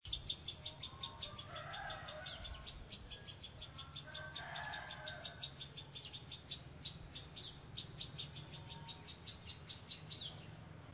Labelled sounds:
Common Tailorbird (Orthotomus sutorius)
- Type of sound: call
- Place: Lampang, Mueang Lampang District, Lampang, Thailand
- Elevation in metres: 240
- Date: 2017-07-16 11:30